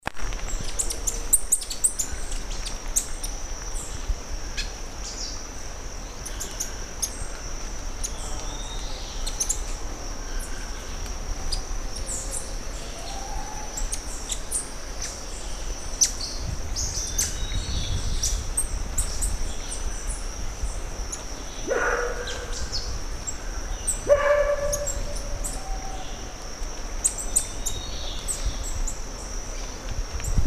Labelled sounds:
Red-necked Tanager (Tangara cyanocephala)
- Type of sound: flight call
- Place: Folha Seca, Ubatuba, São Paulo, Brazil
- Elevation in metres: 120
- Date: 2012-01-06 09:30